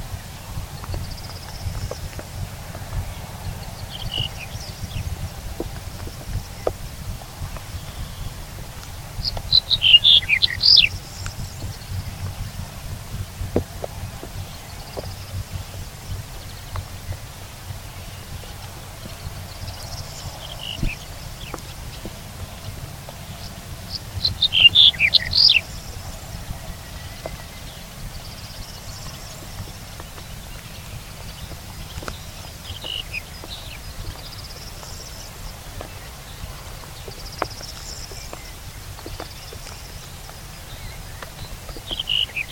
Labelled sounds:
Black-headed Bunting (Emberiza melanocephala)
- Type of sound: song